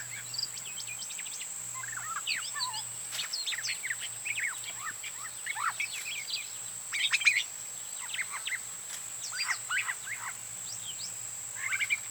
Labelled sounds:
Brown Thrasher (Toxostoma rufum)
- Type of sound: song